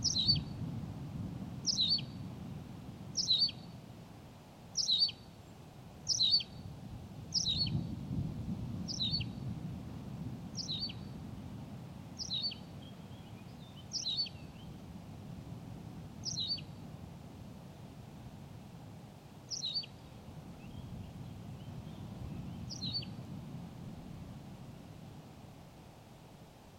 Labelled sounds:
Tawny Pipit (Anthus campestris)
- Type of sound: song